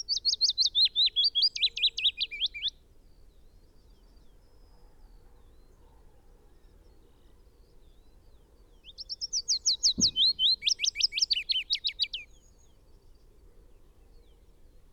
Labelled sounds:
Willow Warbler (Phylloscopus trochilus)
- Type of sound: song